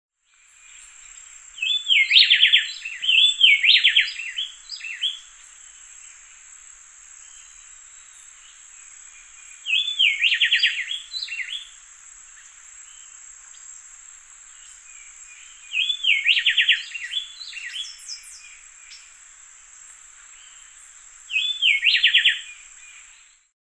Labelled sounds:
Rufous-breasted Wren (Pheugopedius rutilus)
- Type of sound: song
- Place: Palmichal area, Carabobo, Venezuela
- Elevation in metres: 600
- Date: 1995-06-11 10:00
- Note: ID certainty 100%. (Archiv. tape 19 side B track 4 seq. A)